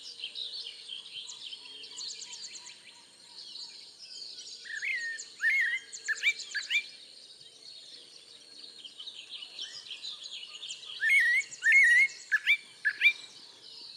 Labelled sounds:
Rufous-backed Thrush (Turdus rufopalliatus)
- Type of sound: song